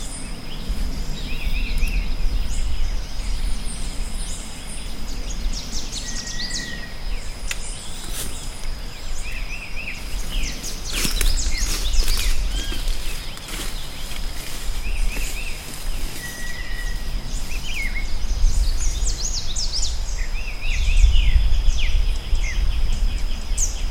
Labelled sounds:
Yellow-browed Shrike-Vireo (Vireolanius eximius)
- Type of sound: song
- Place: Guaduas, Cundinamarca, Colombia
- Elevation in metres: 1200
- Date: 2017-02-12 09:30
- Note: Probably the same individual as XC365076, but recorded in a different day (12 february), because the recording point was the same. A male calling from canopy a forest interior of older scondary forest. Recording distance was 10 meters. The cut was slightly amplified ( 2 db)